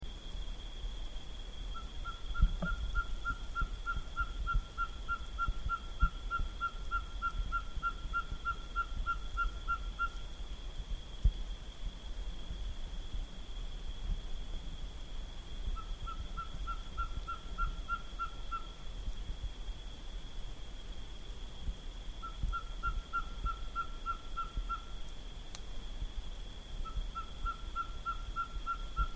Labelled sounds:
Ferruginous Pygmy Owl (Glaucidium brasilianum)
- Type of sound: song
- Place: Caratuva, Parque Nacional das Araucárias, Ponte Serrada, Santa Catarina, Brazil
- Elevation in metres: 1000
- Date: 2008-10-18